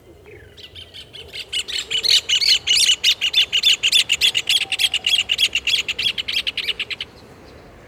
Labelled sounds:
Rufous Hornero (Furnarius rufus)
- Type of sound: duet, song
- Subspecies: albogularis
- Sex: female, male
- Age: adult
- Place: Tijuca, Teresópolis, Rio de Janeiro, Brazil
- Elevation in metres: 900
- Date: 2021-04-25 11:40